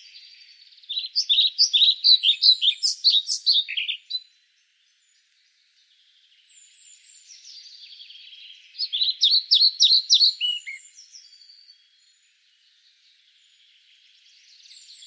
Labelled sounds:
European Pied Flycatcher (Ficedula hypoleuca)
- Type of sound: song